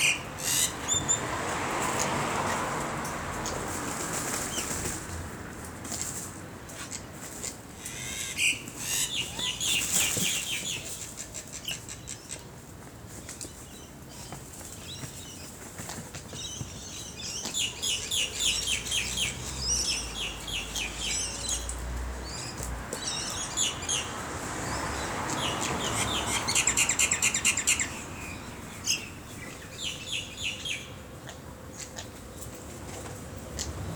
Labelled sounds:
Australian White Ibis (Threskiornis molucca)
- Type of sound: call